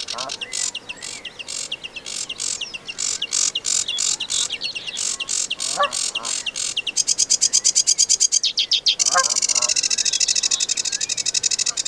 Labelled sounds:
Sedge Warbler (Acrocephalus schoenobaenus)
- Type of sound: song